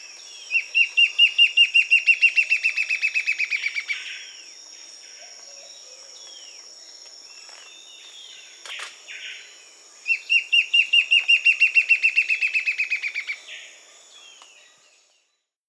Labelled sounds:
Black-tailed Antbird (Myrmoborus melanurus)
- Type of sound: song
- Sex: male
- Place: Atalaia do Norte, State of Amazonas, Brazil
- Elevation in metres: 80
- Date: 2020-09-20 08:00